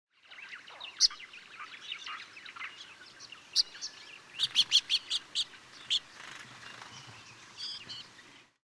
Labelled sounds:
Scaly-feathered Weaver (Sporopipes squamifrons)